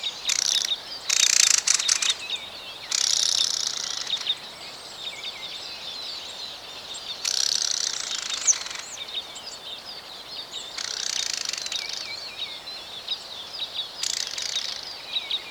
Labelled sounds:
Mistle Thrush (Turdus viscivorus)
- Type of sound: flight call
- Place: Saint-Prix, Saône-et-Loire, Bourgogne-Franche-Comté, France
- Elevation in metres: 900
- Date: 2019-02-15 07:43